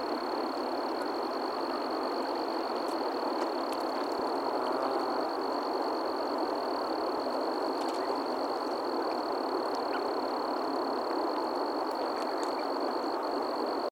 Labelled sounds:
Lesser Scaup (Aythya affinis)
- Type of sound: call